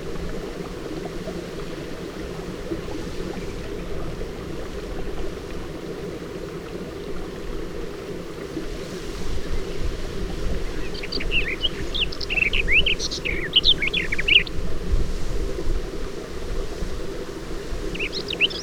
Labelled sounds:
Garden Warbler (Sylvia borin)
- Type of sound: song